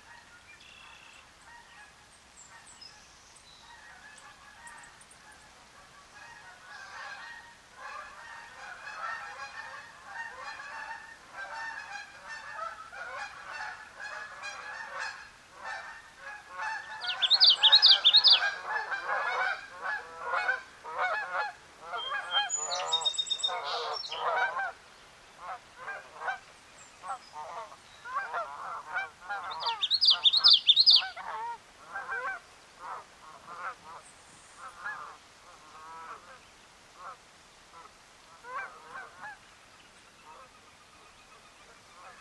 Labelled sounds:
Common Yellowthroat (Geothlypis trichas)
- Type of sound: song